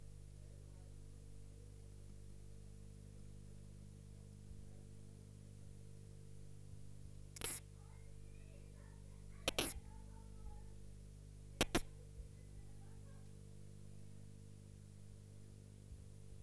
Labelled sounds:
Cyprian Plump Bush-cricket (Isophya mavromoustakisi)
- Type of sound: calling song
- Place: Lemesos, Chandria (33° 0' E, 34° 57' N), coll. K.-G. Heller, location: loc_HEL01001, Cyprus
- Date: 2001-05-15